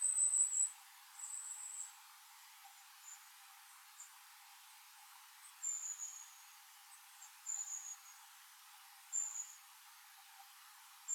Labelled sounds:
Long-tailed Tit (Aegithalos caudatus)
- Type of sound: call